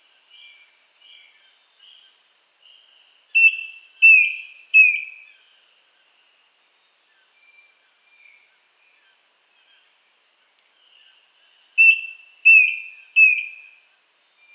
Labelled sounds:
Chestnut-backed Antbird (Poliocrania exsul)
- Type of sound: song